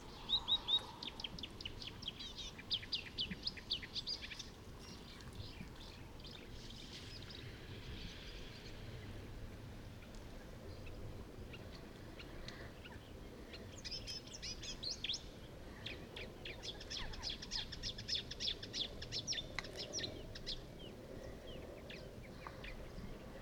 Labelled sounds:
Marsh Warbler (Acrocephalus palustris)
- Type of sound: song
- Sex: female
- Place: Ale Municipality, Västra Götalands län, Sweden
- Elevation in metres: 60
- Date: 2019-06-17 23:00